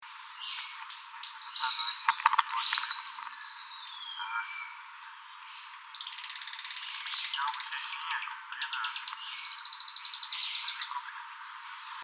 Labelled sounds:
Streaked Tuftedcheek (Pseudocolaptes boissonneautii)
- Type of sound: song
- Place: Bellavista-Mindo road, Pichincha, Ecuador
- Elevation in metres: 1900
- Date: 2014-07-04 10:00